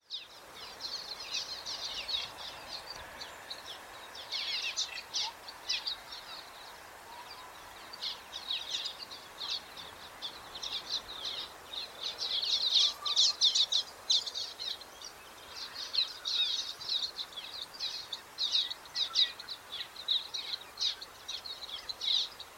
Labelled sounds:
Common Waxbill (Estrilda astrild)
- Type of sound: call
- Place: Estuário do Âncora, Caminha, Viana do Castelo, Portugal
- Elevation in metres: 0
- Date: 2023-07-23 20:12